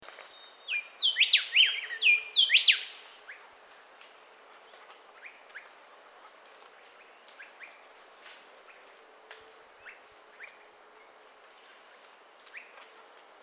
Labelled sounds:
Happy Wren (Pheugopedius felix)
- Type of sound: song
- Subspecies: felix
- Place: Sierra de Miahuatlán--La Soledad, Oaxaca, Mexico
- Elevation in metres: 1200
- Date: 2015-03-26 14:11